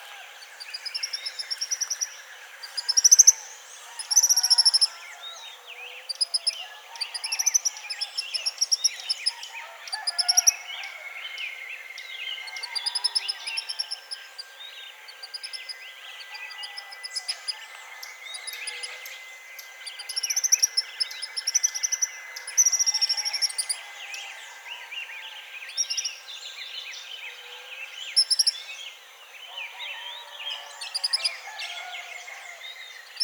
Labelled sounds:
Tropical Kingbird (Tyrannus melancholicus)
- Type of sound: call
- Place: Mana Dulce, Cundinamarca, Colombia
- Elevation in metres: 380
- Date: 2020-03-06 06:30